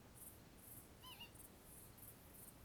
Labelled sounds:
Northern Lapwing (Vanellus vanellus)
- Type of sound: flight call
- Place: Gmina Krzemieniewo (near Bojanice), leszczyński, Wielkopolskie, Poland
- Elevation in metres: 100
- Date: 2021-08-05 03:39